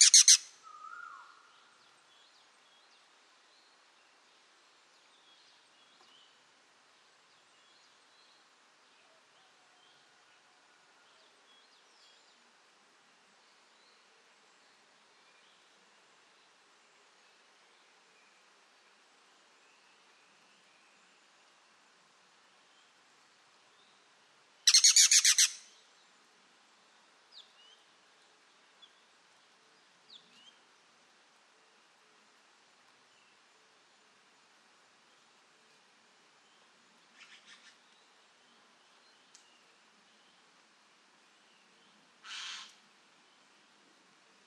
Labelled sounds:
Chestnut-winged Cuckoo (Clamator coromandus)